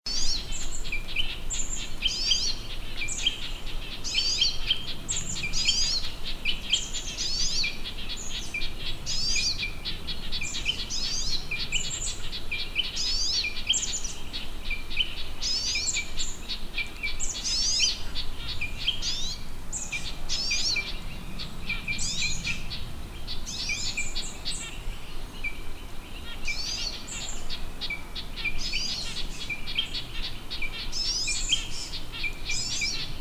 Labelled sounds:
Red Crossbill (Loxia curvirostra)
- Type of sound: call
- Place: Rocky Point Bird Observatory, Metchosin, Vancouver Island, BC, Canada
- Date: 2012-08-24 12:15
- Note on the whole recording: perched birds Recorded on a Marantz PMD661 recorder using a Sennheiser ME66 microphone